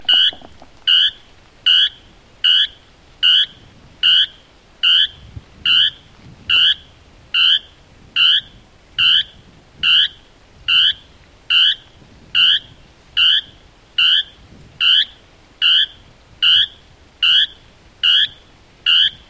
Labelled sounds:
Dusky Tapaculo (Scytalopus fuscus)
- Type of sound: call
- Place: PN Yerba Loca, Chile
- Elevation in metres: 2100
- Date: 2015-03-06 08:14
- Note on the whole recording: Initial vocalizations were natural but we also used playback. Equipment: Olympus LS-10 and a Sennheiser MKE-400 short shotgun microphone. Modifications to the file: cropped at the end